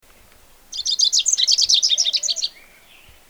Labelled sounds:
Rufous-crowned Sparrow (Aimophila ruficeps)
- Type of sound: song
- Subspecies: sororia
- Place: Sierra Las Pirras, Baja California Sur, Mexico
- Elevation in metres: 1300
- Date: 2015-05-01 07:15